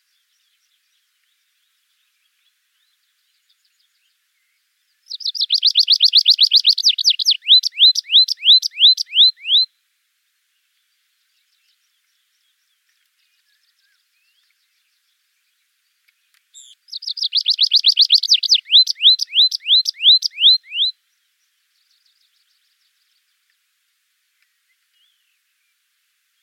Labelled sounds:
Tree Pipit (Anthus trivialis)
- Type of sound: song